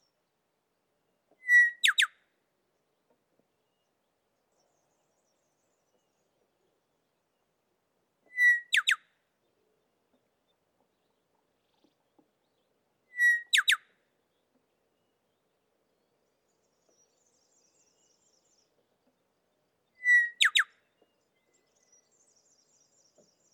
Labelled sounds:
Bokmakierie (Telophorus zeylonus)
- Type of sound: duet